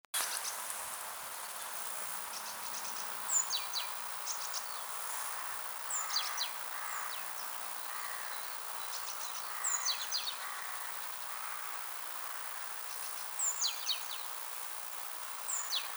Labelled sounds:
Great Tit (Parus major)
- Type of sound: song
- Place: Bratislava, Bratislava IV, Bratislava Region, Slovakia
- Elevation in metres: 140
- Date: 2022-01-08 12:00
- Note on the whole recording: Normalized, high-pass filter aplied, removed small part of noises (miliseconds) from the recording Riverine forest, cold weather